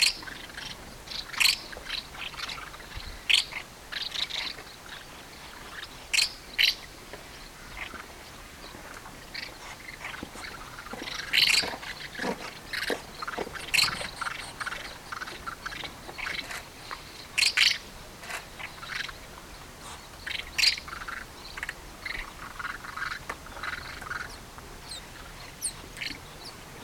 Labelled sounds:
Common House Martin (Delichon urbicum)